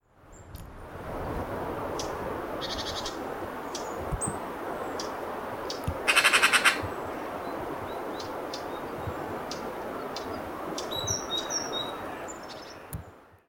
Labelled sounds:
Dusky Warbler (Phylloscopus fuscatus)
- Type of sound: call
- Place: Westduinpark, Den Haag, Zuid-Holland, Netherlands
- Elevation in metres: 20
- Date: 2016-10-27 09:00
- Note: Calls from a vagrant bird right after I found it. Volume increased (8db) and noise slightly reduced. No cuts